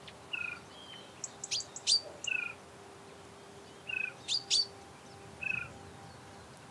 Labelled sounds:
Iberian Grey Shrike (Lanius meridionalis)
- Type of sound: call
- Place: Luz de Tavira, Tavira, Faro, Portugal
- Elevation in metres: 0
- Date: 2020-01-23 11:08
- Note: Part of a recording. I have no idea of the bird that makes this call at: 00:00, 00:02, 00:03, 00:05 Recorder: Zoom H1n. Windscreen: Zoom WSU-1 Editing: Audacity (High-pass filter 500Hz/6dB, sound normalized to -3dB). Recording handled XC522358 Full recording XC522359